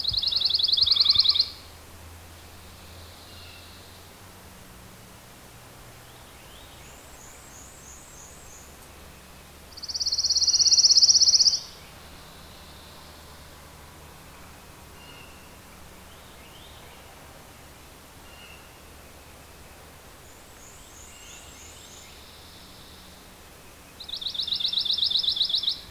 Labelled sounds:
Pine Warbler (Setophaga pinus)
- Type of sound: song